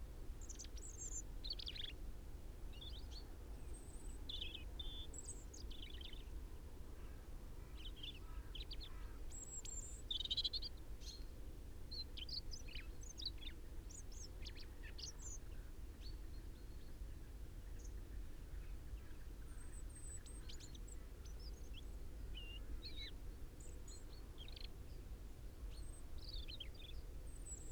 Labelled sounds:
European Robin (Erithacus rubecula)
- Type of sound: song